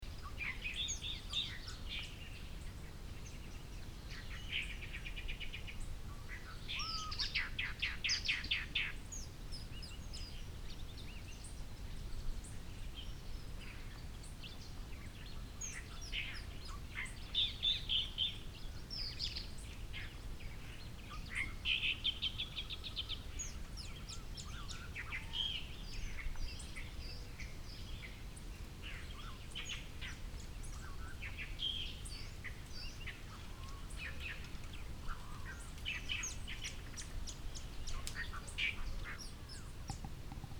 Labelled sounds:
Long-tailed Mockingbird (Mimus longicaudatus)
- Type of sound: song
- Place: Bosque de Pómac, north of Chiclayo, Lambayeque, Peru
- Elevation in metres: 200
- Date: 2008-08-01 6:30